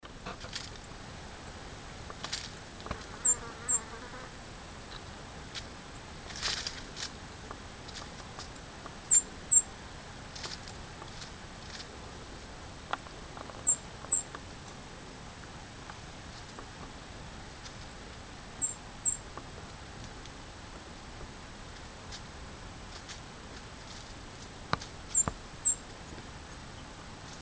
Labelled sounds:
Sao Francisco Sparrow (Arremon franciscanus)
- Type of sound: song
- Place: Riacho dos Machados - MG, Brazil
- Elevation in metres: 800
- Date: 2009-07-25 16:40
- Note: After playback of his own voice